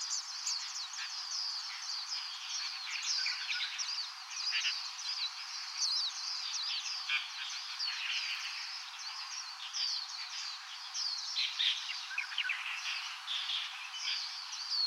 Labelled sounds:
Light-vented Bulbul (Pycnonotus sinensis)